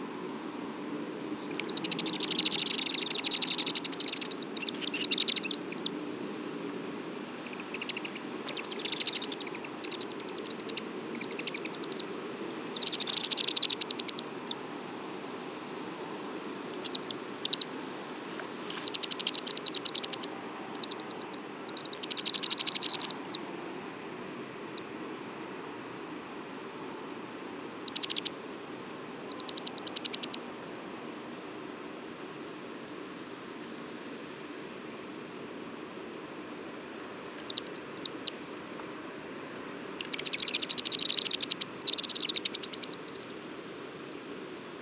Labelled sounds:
Common Sandpiper (Actitis hypoleucos)
- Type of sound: chatter
- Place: Rødbyhavn, Denmark
- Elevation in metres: 0
- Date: 2010-08-13 22:27